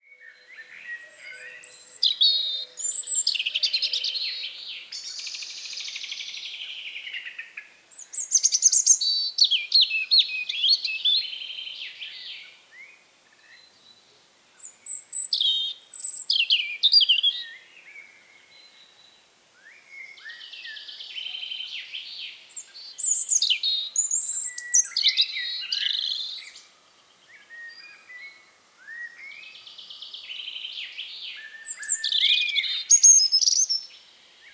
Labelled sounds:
European Robin (Erithacus rubecula)
- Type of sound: song
- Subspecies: rubecula
- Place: Andon, Alpes-Maritimes, Provence-Alpes-Côte d'Azur, France
- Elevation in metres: 1100
- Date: 2016-05-27 21:05